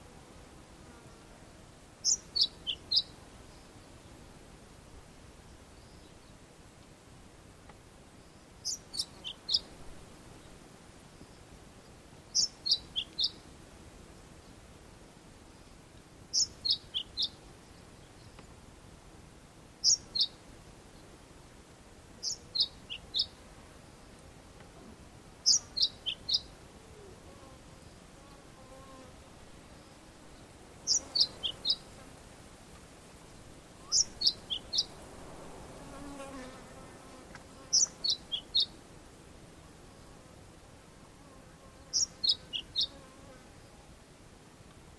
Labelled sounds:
Short-winged Cisticola (Cisticola brachypterus)
- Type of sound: song